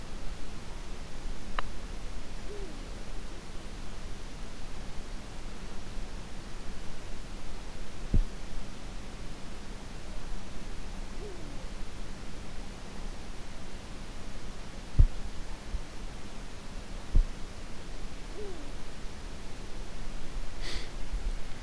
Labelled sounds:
Eurasian Eagle-Owl (Bubo bubo)
- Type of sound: song
- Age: adult
- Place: Segarra (near Sant Guim de Freixenet), Lérida, Cataluña, Spain
- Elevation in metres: 650
- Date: 2020-01-20 00:15